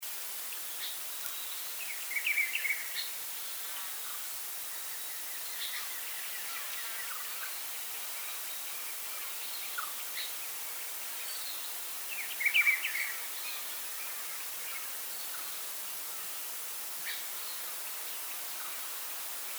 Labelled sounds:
Rufous-browed Peppershrike (Cyclarhis gujanensis)
- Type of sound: song
- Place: Agua Blanca, Santa Cruz, Bolivia
- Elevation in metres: 500
- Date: 2001-09-25 10:00